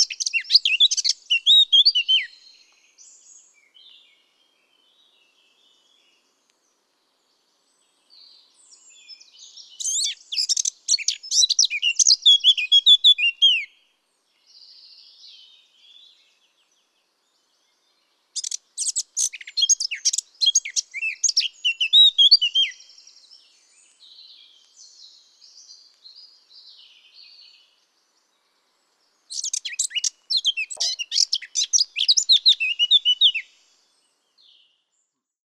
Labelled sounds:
Eurasian Blackcap (Sylvia atricapilla)
- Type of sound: song